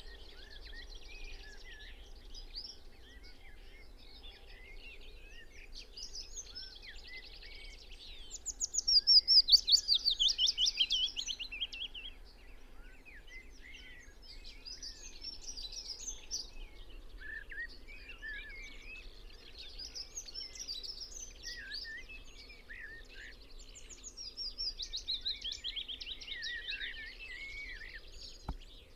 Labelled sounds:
Willow Warbler (Phylloscopus trochilus)
- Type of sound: song